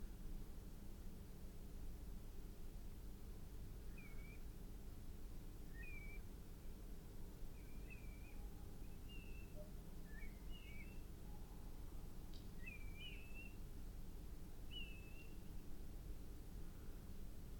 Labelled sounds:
Grey Plover (Pluvialis squatarola)
- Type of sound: flight call, nocturnal flight call
- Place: Kortrijk, West-Vlaanderen, Vlaanderen, Belgium
- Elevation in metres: 20
- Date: 2020-05-04 00:05
- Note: Group of Grey Plovers, migrating at night over an inland nocmig recording site